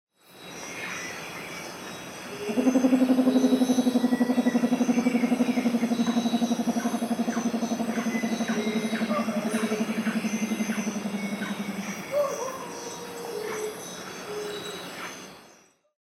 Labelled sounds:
Papuan Frogmouth (Podargus papuensis)
- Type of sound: call?
- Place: Right May (Abei) River, East Sepik Province, Papua New Guinea
- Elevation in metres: 160
- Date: 2017-12-01 19:45